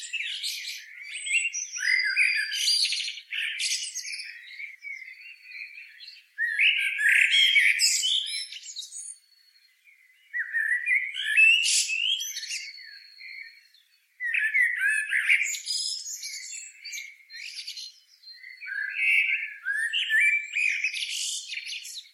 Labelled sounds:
Common Blackbird (Turdus merula)
- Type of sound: song